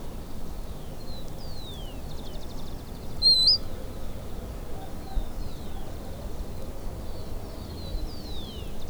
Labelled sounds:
Curve-billed Tinamou (Nothoprocta curvirostris)
- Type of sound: song
- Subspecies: curvirostris
- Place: San Antonio de Pichincha HIPODROMO, Metropolitan District of Quito, Pichincha, Ecuador
- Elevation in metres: 2800
- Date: 2023-05-20 06:32